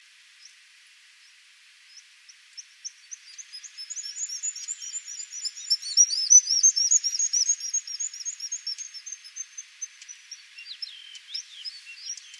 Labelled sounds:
Black Guillemot (Cepphus grylle)
- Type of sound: call, flight call
- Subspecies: mandtii
- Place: Bykaia, Longyearbyen, Svalbard, Norway
- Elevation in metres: 0
- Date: 2019-06-14 04:00
- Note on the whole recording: Zoom F4 Telinga MK2 10-15 birds flying into breeding area in stone face ab 20 meter high